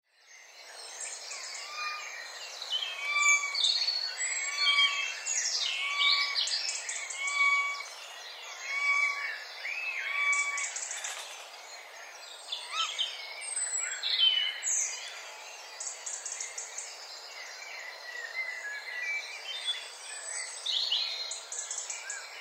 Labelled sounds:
Eurasian Jay (Garrulus glandarius)
- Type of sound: call, song
- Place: Clingendael Sterrebos e.o, Wassenaar, ZH, Netherlands
- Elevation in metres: 10
- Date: 2013-04-22 06:00
- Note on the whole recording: This was a pretty loud sound, also used in flight. Another bird (partner/contester?) twice mimics a Tawny Owl. At the end normal (alarm-) calls, probably caused by me. Recording distance c. 30m. [52.101, 4.337]